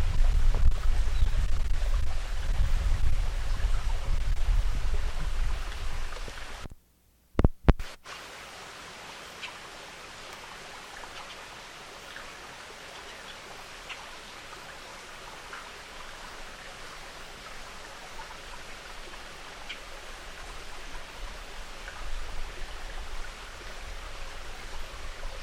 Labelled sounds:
Colombian Mountain Grackle (Macroagelaius subalaris)